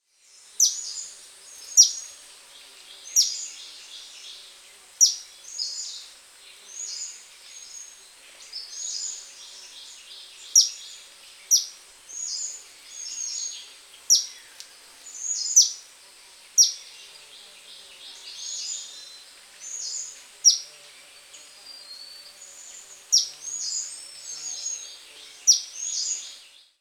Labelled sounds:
Yellow-bellied Fantail (Chelidorhynx hypoxanthus)
- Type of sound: call, song
- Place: Upper Border Police Checkpoint, Doi Lang, Thailand
- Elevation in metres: 2000
- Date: 2016-03-05 08:30